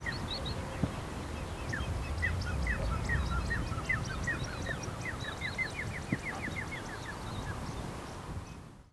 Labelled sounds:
Common Shelduck (Tadorna tadorna)
- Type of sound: flight call
- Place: Cabanas de Tavira (near Cabanas), Tavira, Faro, Portugal
- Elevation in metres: 0
- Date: 2020-04-22 19:33